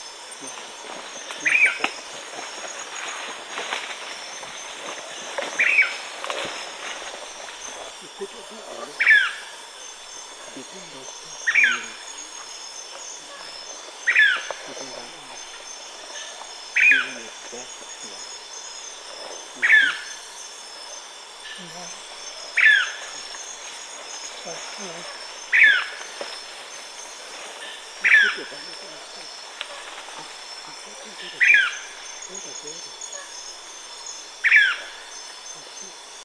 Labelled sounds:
Wallace's Owlet-nightjar (Aegotheles wallacii)
- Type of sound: call